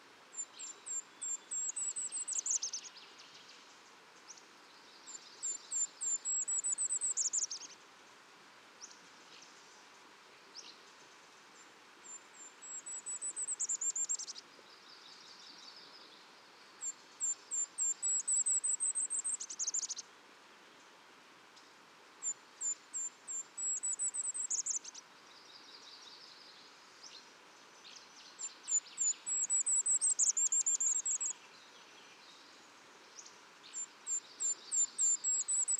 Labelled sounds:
Golden-crowned Kinglet (Regulus satrapa)
- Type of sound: song
- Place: John Prince Research Forest, Canada
- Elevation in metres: 750
- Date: 2022-05-17 06:00